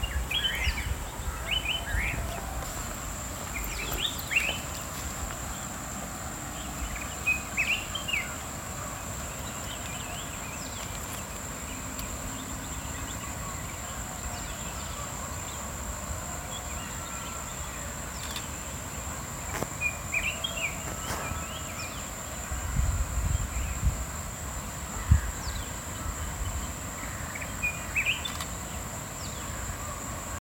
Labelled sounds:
Flame-throated Bulbul (Rubigula gularis)